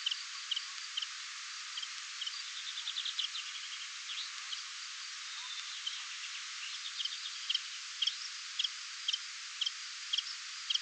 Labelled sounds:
Common Chiffchaff (Phylloscopus collybita)
- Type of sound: song